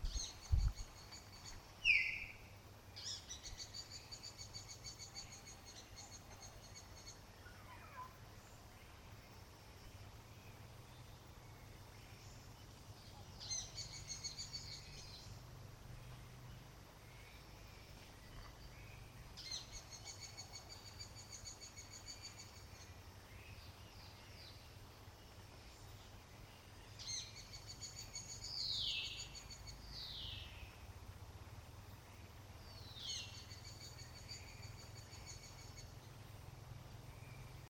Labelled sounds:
Heart-spotted Woodpecker (Hemicircus canente)